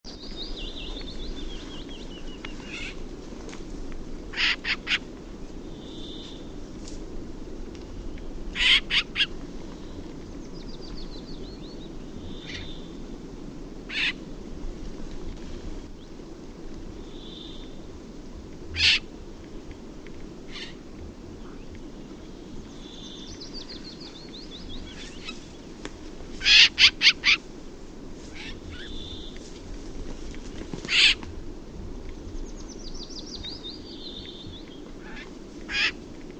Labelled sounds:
Siberian Jay (Perisoreus infaustus)
- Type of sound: call
- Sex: female, male
- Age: juvenile
- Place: Sorsele, Västerbottens län, Sweden
- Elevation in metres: 500
- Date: 2016-06-16 12:00